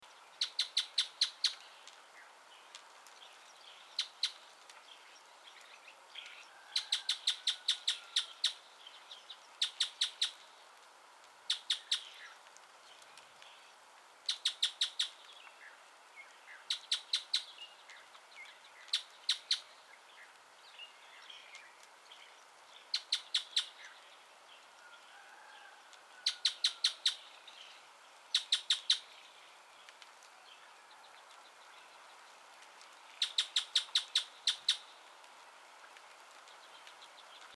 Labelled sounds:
Grey-headed Kingfisher (Halcyon leucocephala)
- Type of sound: call
- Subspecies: leucocephala
- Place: Ecoboma Lodge, Manyara Region, Tanzania
- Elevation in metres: 950
- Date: 2017-11-02 06:18